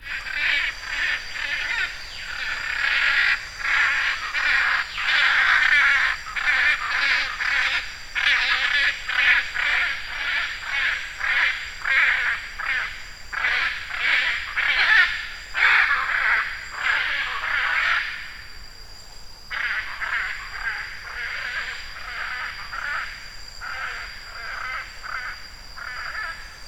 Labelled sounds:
Hyacinth Macaw (Anodorhynchus hyacinthinus)
- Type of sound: flight call
- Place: Carajás, Aguas Claras area, Pará, Brazil
- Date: 2005-01-13 13:00
- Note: ID certainty 100%. (Archiv. tape 353 side B track 10 seq. A)